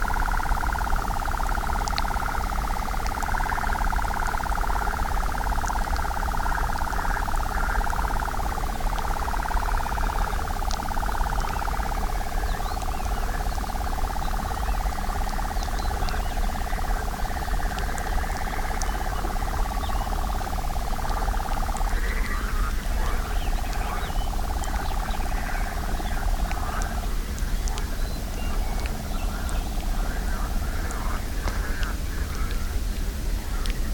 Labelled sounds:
European Nightjar (Caprimulgus europaeus)
- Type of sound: subsong